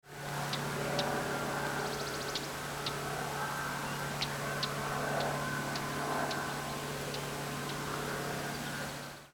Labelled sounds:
Eastern Subalpine Warbler (Curruca cantillans)
- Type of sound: alarm call
- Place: Saint-Vallier-de-Thiey, Alpes-Maritimes, Provence-Alpes-Côte d'Azur, France
- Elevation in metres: 1100
- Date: 2011-04-16 10:55
- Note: filtering soundforge, a plane passes above a female in construction of nest (materials brought back all 1mn30 at least and all 3mn30 to the maximum over one hour, timing Félix Blum)